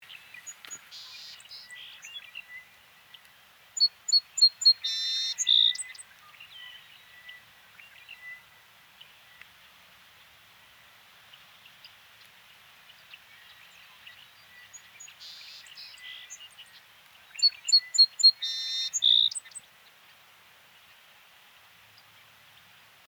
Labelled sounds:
Song Sparrow (Melospiza melodia)
- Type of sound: song
- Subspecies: fallax
- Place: PVER, Blythe, Riverside County, California, United States
- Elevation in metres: 90
- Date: 2020-04-14 09:00
- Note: About 5m away stand of marsh grasses